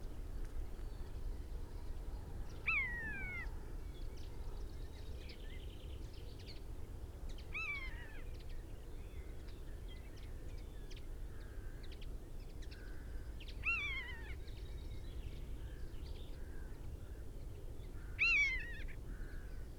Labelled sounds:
Common Buzzard (Buteo buteo)
- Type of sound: call
- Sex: female, male
- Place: Ryedale (near West Lutton), North Yorkshire, England, United Kingdom
- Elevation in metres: 100
- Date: 2013-05-23 06:39
- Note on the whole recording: Buzzard pair calls soundscape ... not filtered ... parabolic